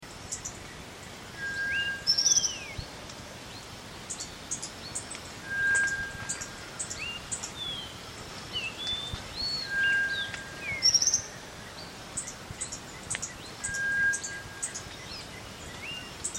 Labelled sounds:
Cinereous Tinamou (Crypturellus cinereus)
- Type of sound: song
- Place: San Carlos del Rio Negro, Amazonas, Venezuela
- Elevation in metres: 119
- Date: 1985-04-11
- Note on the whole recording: In highly xeric-adapted, low shrubby vegetation growing in white quartz sand. Two tinamous responding to playback were uniform dark earthy brown